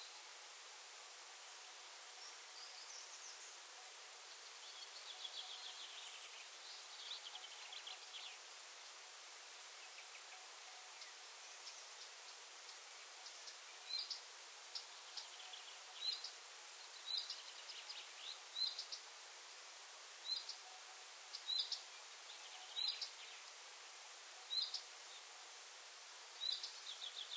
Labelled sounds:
Common Redstart (Phoenicurus phoenicurus)